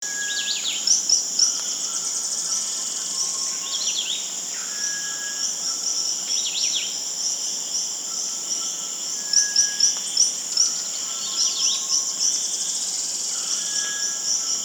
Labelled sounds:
Chestnut-shouldered Antwren (Euchrepomis humeralis)
- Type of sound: song
- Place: Cujubim, Rondônia, Brazil
- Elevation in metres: 110
- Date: 2014-11-05 07:00